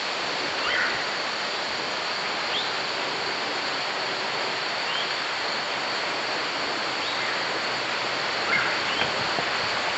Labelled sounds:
Red-headed Woodpecker (Melanerpes erythrocephalus)
- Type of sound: call
- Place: Caryville, Campbell County, Tennessee, United States
- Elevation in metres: 950
- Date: 2019-08-28 10:00